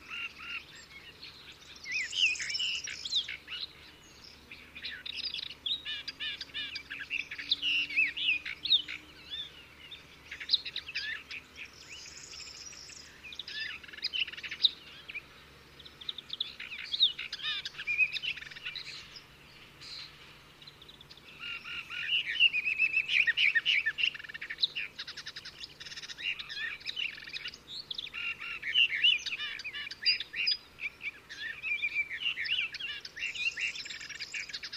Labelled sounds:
Western Orphean Warbler (Curruca hortensis)
- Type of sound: song